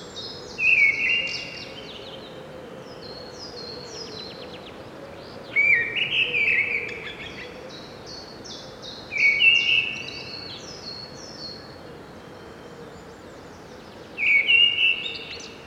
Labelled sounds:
Mistle Thrush (Turdus viscivorus)
- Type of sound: song